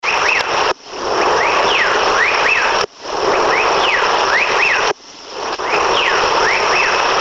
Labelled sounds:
Striated Laughingthrush (Grammatoptila striata)
- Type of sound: song
- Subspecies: sikkimensis
- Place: Jigme Dorji National Park, Tashitang, Bhutan
- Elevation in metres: 1500
- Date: 2006-10-23
- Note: Not a great recording as it was made with a handheld tape dictaphone in someone's garden